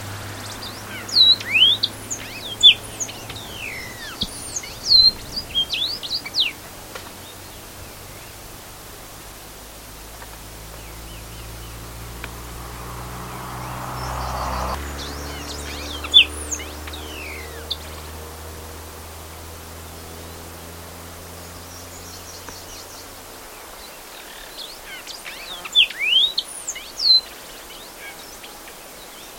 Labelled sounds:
Common Rosefinch (Carpodacus erythrinus)
- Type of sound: call, song
- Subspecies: roseatus
- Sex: male
- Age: adult
- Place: Balang Shan Road, Wolong, Sichuan, China
- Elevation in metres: 3600
- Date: 2016-06-05 09:00